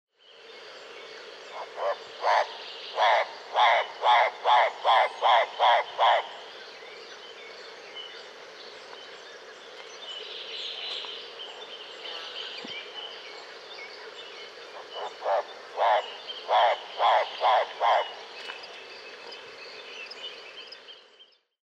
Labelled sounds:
Hartlaub's Turaco (Tauraco hartlaubi)
- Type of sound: song
- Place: South Pare mountains, Kilimanjaro, Tanzania
- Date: 2019-10-31 16:00